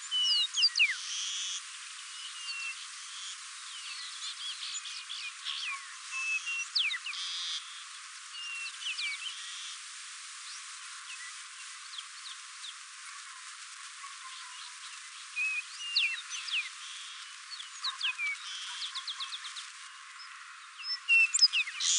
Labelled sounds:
Peruvian Meadowlark (Leistes bellicosus)
- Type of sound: song